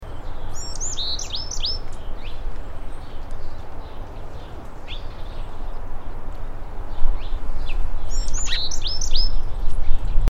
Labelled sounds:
Bewick's Wren (Thryomanes bewickii)
- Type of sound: Recorded on a Marantz PMD661 recorder using a Sennheiser ME66 microphone. playback-used:no